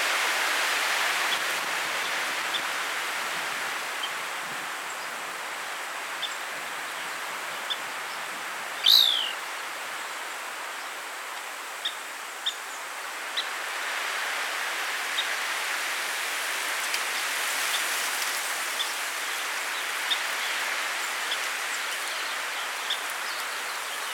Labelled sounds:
Couch's Kingbird (Tyrannus couchii)
- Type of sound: call